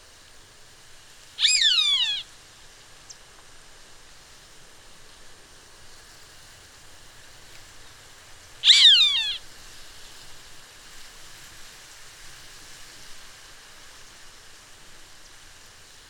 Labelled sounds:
Roadside Hawk (Rupornis magnirostris)